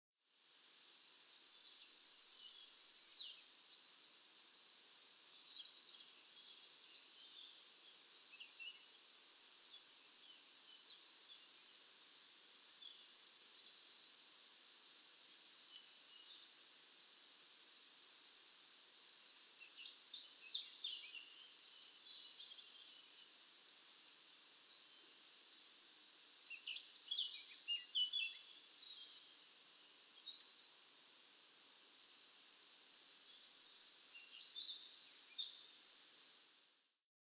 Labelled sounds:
Madeira Firecrest (Regulus madeirensis)
- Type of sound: song
- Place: Madeira, Madeira, Portugal
- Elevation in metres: 380
- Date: 2017-06-07 15:00